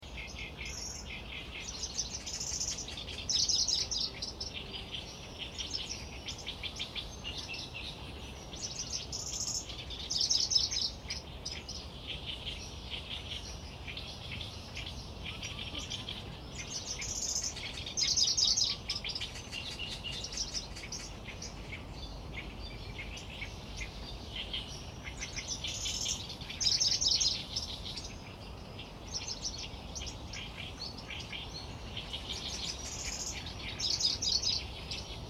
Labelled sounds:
Pallas's Grasshopper Warbler (Helopsaltes certhiola)
- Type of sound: song
- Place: Olympic Forest Park, Beijing, China
- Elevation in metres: 40
- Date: 2022-05-29 06:30
- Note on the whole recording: zoom h1n